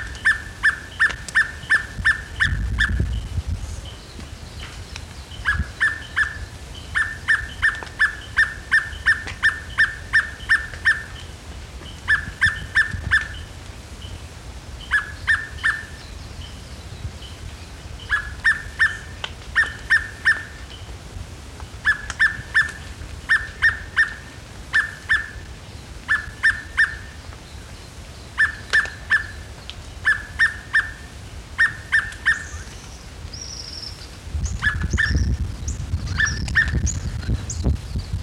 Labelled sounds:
Blackish Tapaculo (Scytalopus latrans)
- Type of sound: song